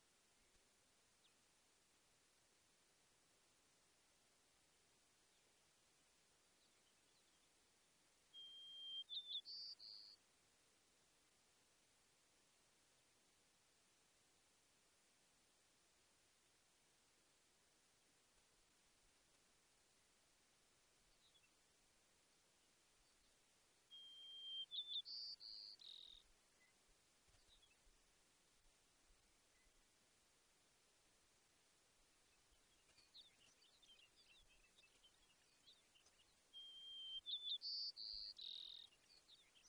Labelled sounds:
White-crowned Sparrow (Zonotrichia leucophrys)
- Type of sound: song